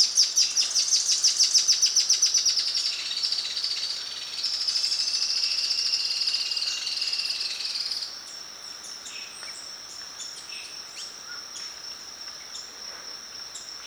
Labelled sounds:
Pink-legged Graveteiro (Acrobatornis fonsecai)